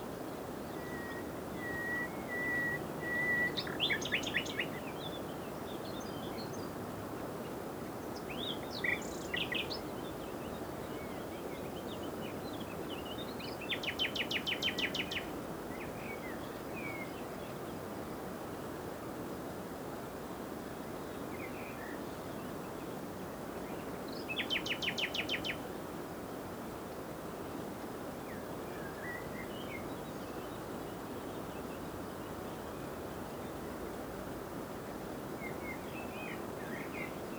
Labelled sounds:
Common Nightingale (Luscinia megarhynchos)
- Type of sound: song